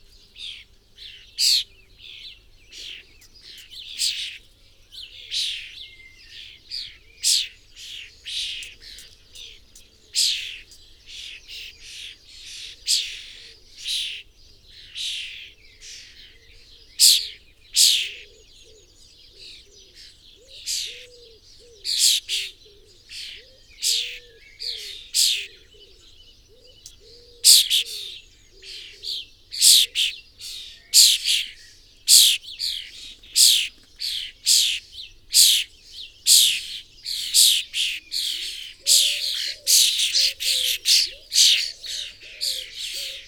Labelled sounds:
Common Starling (Sturnus vulgaris)
- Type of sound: call